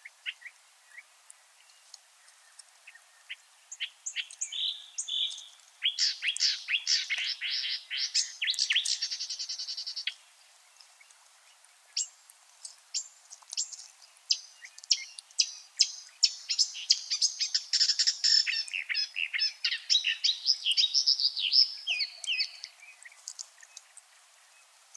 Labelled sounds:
Marsh Warbler (Acrocephalus palustris)
- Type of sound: song